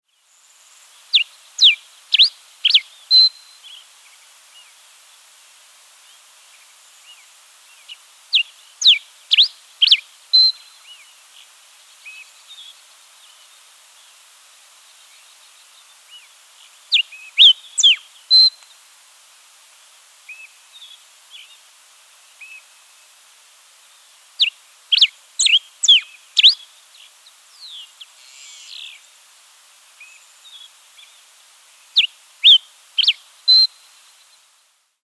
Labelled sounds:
Diuca Finch (Diuca diuca)
- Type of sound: song
- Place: PN Lago Puelo, Chubut, Argentina
- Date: 1996-10-22